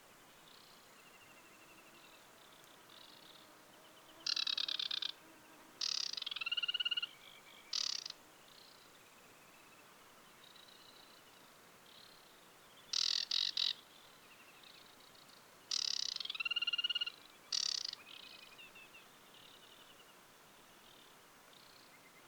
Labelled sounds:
Aquatic Warbler (Acrocephalus paludicola)
- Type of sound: song